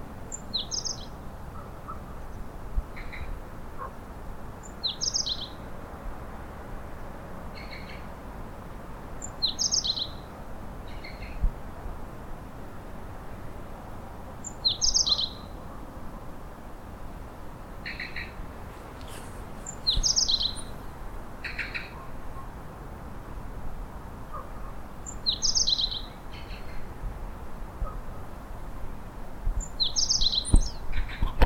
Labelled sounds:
Meadow Bunting (Emberiza cioides)
- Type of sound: dawn song